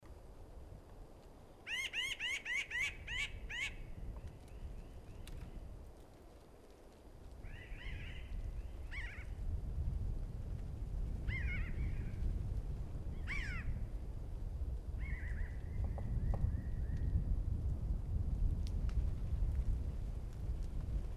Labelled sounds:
Pinyon Jay (Gymnorhinus cyanocephalus)
- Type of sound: call
- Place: La Corona Arriba, Sierra San Pedro Martir, Baja California, Mexico
- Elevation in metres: 2400
- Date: 2010-09-24